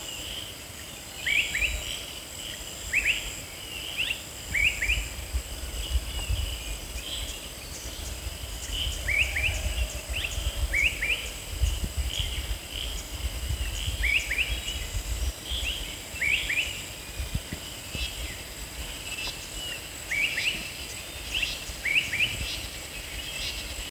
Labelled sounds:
Yellow-browed Bulbul (Acritillas indica)
- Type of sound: call